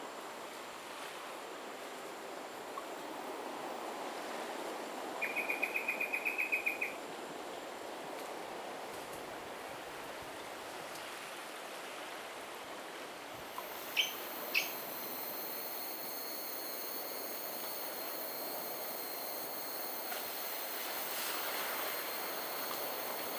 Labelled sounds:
Grey-eared Honeyeater (Lichmera incana)
- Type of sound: song